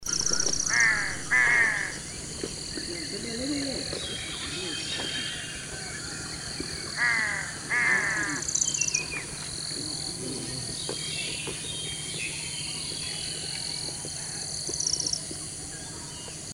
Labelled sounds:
Lanceolated Warbler (Locustella lanceolata)
- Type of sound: song
- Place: Prey Veng, Cambodia
- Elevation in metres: 90
- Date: 2016-12-23 07:00
- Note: Short song phrases with variation in pitch. Also two-part structure varies. May be plastic song of juvenile male